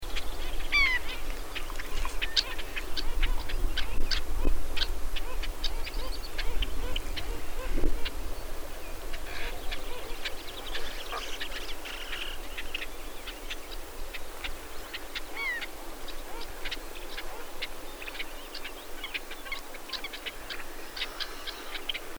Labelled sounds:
Willet (Tringa semipalmata)
- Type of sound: call, wirrr and tink calls in flight when flushed in alarm
- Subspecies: inornata
- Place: 3 km south of Fishing Lake, SK, Canada
- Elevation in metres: 550
- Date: 2013-06-22 16:54